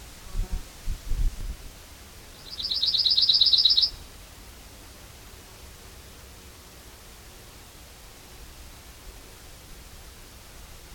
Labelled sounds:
Cirl Bunting (Emberiza cirlus)
- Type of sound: song